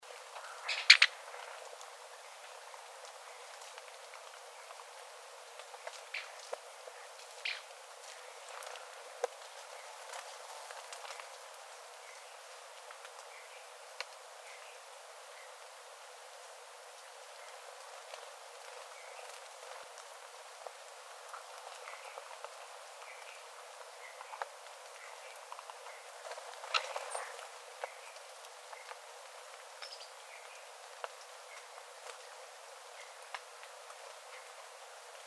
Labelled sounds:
Rufous-crowned Tody-Flycatcher (Poecilotriccus ruficeps)
- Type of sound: call
- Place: Cabañas San Isidro, Cosanga, Napo, Ecuador
- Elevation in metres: 2130
- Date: 2009-07-10 10:55
- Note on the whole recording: Natural calls from a pair foraging in bamboo along entrance road of lodge. Most vocalizations are just at start, with on-mic bird calling once, answered by a more vociferous off-mic bird (mate?). The on-mic bird then flew several times, wing whirr audible, giving a very quiet note as it did so